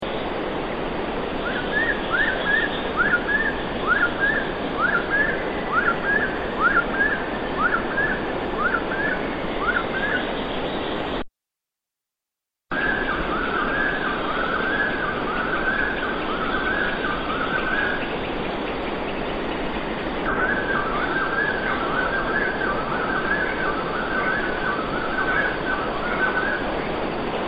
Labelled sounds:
Rufous-breasted Wood Quail (Odontophorus speciosus)
- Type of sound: song
- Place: Dionisios, near Masicurí; Vallegrande, Santa Cruz, Bolivia
- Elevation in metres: 1050
- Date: 1993-03-14 6:20